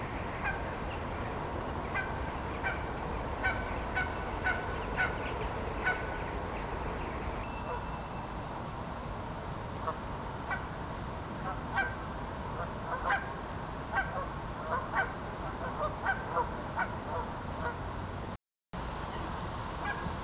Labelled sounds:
Canada Goose (Branta canadensis)
- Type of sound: call, nocturnal flight call
- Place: Le Mesnil-Saint-Denis, Yvelines, Île-de-France, France
- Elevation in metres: 170
- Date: 2020-12-07 22:00
- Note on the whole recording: Various sequences from Canada Geese